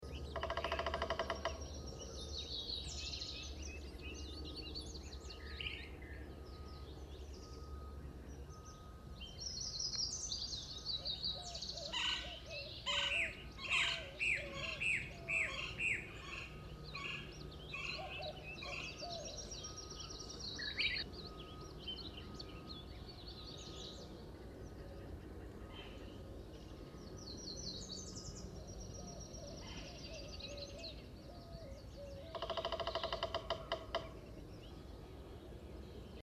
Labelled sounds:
Gila Woodpecker (Melanerpes uropygialis)
- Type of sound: call, drumming
- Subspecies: uropygialis
- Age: adult
- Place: San Bernardino National Wildlife Refuge, Cochise County, Arizona, United States
- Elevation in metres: 1100
- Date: 2020-05-09 06:38
- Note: two drums; not seen